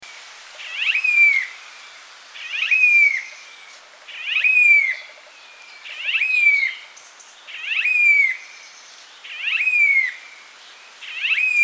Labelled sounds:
Chestnut-sided Shrike-Vireo (Vireolanius melitophrys)
- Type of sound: (buzzy calls), song
- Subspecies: melitophrys
- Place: NE slope Volcan de Fuego, Jalisco, Mexico
- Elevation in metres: 1800
- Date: 2015-04-05 10:39